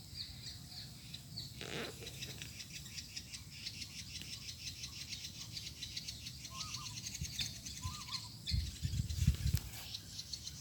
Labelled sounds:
Bar-breasted Honeyeater (Ramsayornis fasciatus)
- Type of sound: song